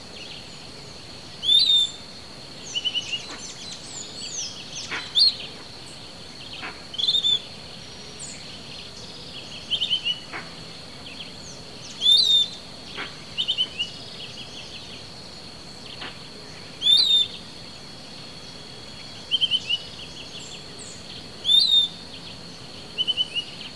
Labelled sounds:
Piratic Flycatcher (Legatus leucophaius)
- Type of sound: song